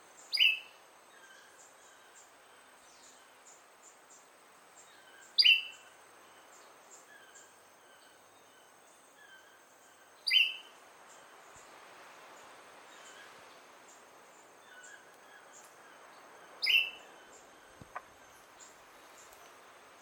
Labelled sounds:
Riverside Wren (Cantorchilus semibadius)
- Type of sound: call
- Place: Bahía Drake, Provincia de Puntarenas, Costa Rica
- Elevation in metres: 20
- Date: 2020-01-18 07:00